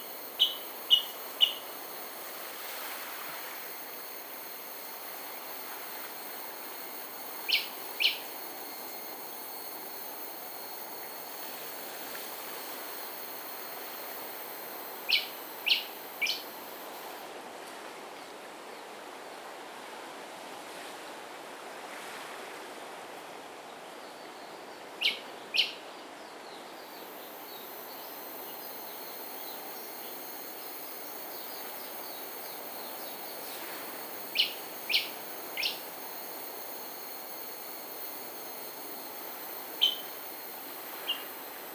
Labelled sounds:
Grey-eared Honeyeater (Lichmera incana)
- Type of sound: song